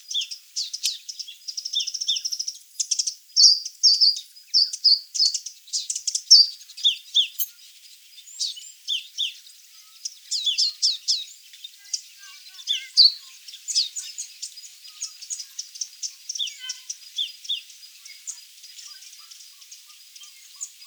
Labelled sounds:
Collared Sunbird (Hedydipna collaris)